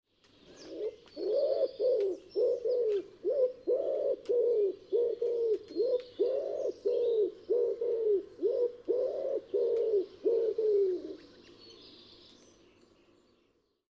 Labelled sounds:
Common Wood Pigeon (Columba palumbus)
- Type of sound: song
- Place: Albrunna lund, Öland, Sweden
- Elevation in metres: 10
- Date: 2019-05-18 07:54